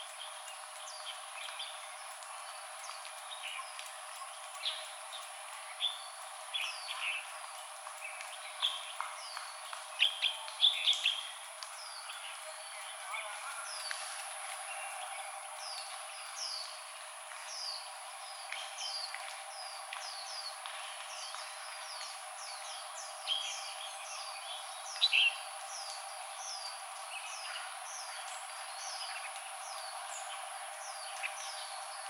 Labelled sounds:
Red-whiskered Bulbul (Pycnonotus jocosus)
- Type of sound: call